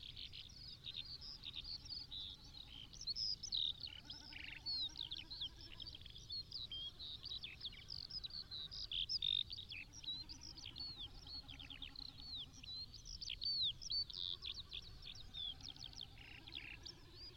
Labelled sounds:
Common Snipe (Gallinago gallinago)